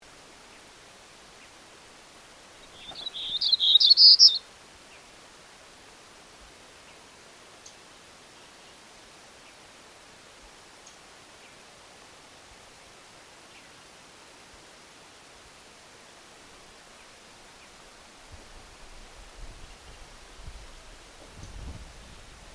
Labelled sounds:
Black-throated Grey Warbler (Setophaga nigrescens)
- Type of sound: song
- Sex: male
- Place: Mormon Pass, Sheep Range, Clark County, Nevada, United States
- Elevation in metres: 2100
- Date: 2018-04-25 09:00
- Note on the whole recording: From Pinyon pine about 20ft away